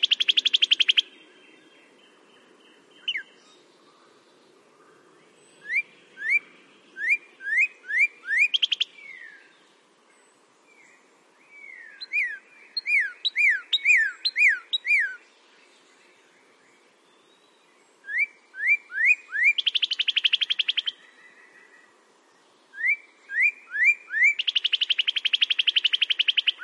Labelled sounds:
Northern Cardinal (Cardinalis cardinalis)
- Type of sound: song